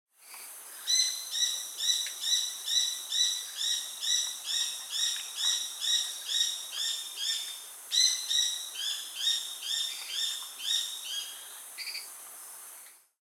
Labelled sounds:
Melanesian Kingfisher (Todiramphus tristrami)
- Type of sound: call
- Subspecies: alberti
- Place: Kunua, lower Aiope R, Autonomous Region of Bougainville, Papua New Guinea
- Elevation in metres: 30
- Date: 2019-10-14 09:15